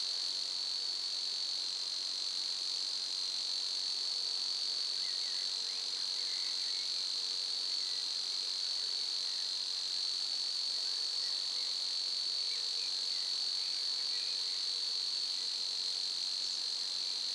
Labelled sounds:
Savi's Warbler (Locustella luscinioides)
- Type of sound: call, song
- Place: Gif-sur-Yvette, Essonne, Île-de-France, France
- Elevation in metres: 70
- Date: 2020-05-28 22:00